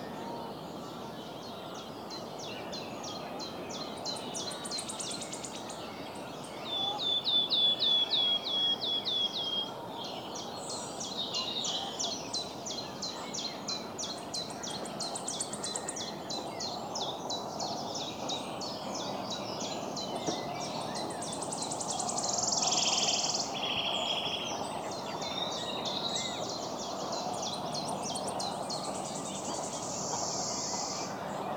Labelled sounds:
Wood Warbler (Phylloscopus sibilatrix)
- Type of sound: song